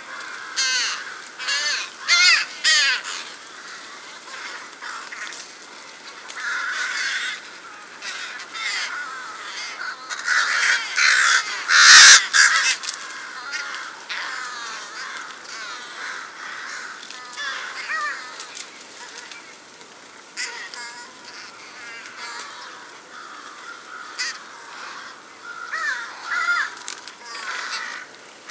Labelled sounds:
American Crow (Corvus brachyrhynchos)
- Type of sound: call